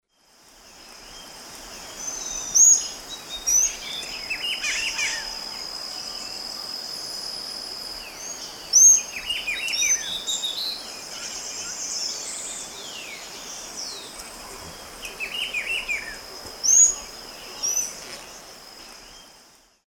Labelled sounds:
Ecuadorian Piculet (Picumnus sclateri)
- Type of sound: call
- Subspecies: sclateri
- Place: Loja: Macará-Zapotillo road, Ecuador
- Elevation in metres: 600